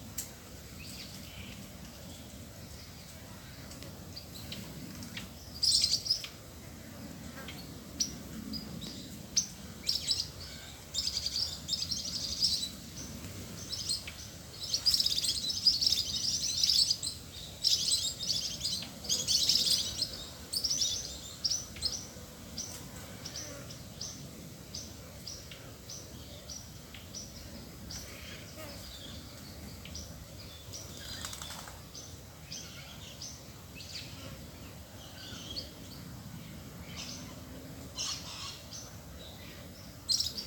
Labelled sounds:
Crimson Finch (Neochmia phaeton)